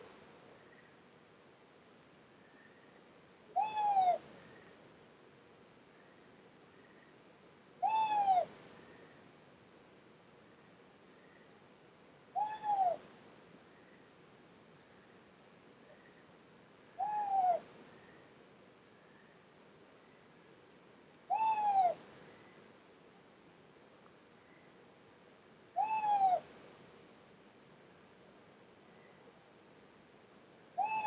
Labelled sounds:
Japanese Scops Owl (Otus semitorques)
- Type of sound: call